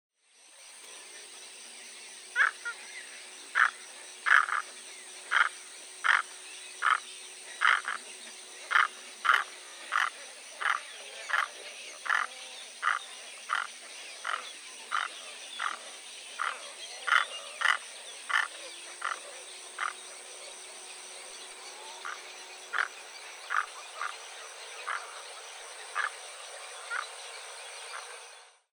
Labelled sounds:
Great Egret (Ardea alba)
- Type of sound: call
- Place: Viera Wetlands, Florida, United States
- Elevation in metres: 10
- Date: 2013-06-21 07:55